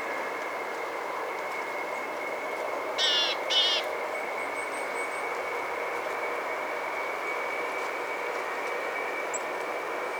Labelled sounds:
Willow Tit (Poecile montanus)